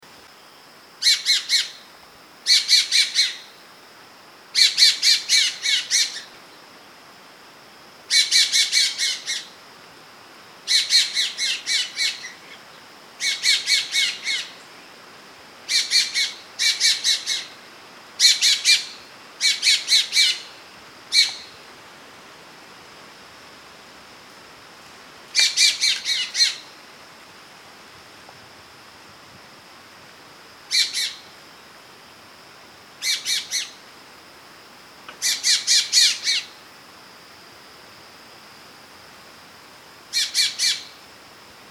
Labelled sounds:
Silvery-throated Jay (Cyanolyca argentigula)
- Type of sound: call
- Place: Savegre Valley, Cerro de la Muerte, San José, Costa Rica
- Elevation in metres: 2400
- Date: 2019-02-15